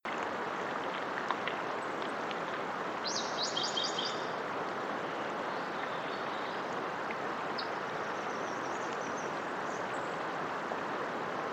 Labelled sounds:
White-winged Brushfinch (Atlapetes leucopterus)
- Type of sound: dawn song, song
- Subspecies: paynteri
- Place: 2 km north of Valladolid, Zamora-Chinchipe, Ecuador
- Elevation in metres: 1900
- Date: 2013-08-28 06:20
- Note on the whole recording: In roadside scrub near pastures. The picture taken in the same territory but at another occasion